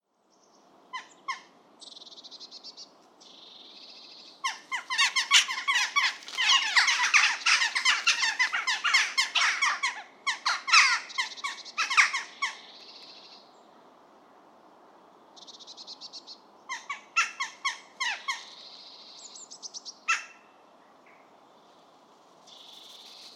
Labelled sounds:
Western Jackdaw (Coloeus monedula)
- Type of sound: call
- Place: Baggböle, Umeå, Västerbottens län, Sweden
- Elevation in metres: 10
- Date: 2020-03-10 07:30
- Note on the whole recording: Paired birds arguing with other pairs over nesting holes